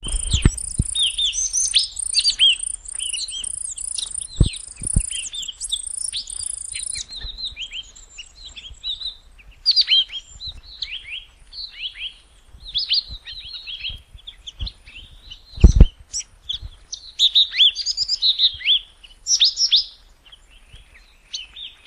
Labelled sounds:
Yellow-cheeked Tit (Machlolophus spilonotus)
- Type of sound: song
- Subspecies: rex
- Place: Wuyishan, Jiangxi, China
- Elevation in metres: 1800
- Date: 2011-12-22